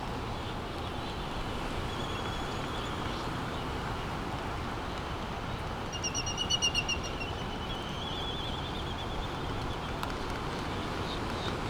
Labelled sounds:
Laysan Albatross (Phoebastria immutabilis)
- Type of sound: display